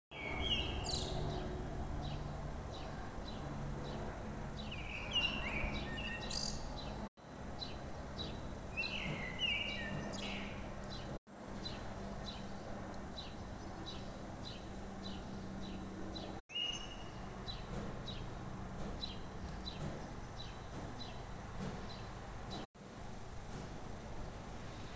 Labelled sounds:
Common Blackbird (Turdus merula)
- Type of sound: song
- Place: paris 75014, France
- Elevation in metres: 35
- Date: 2023-04-27 11:00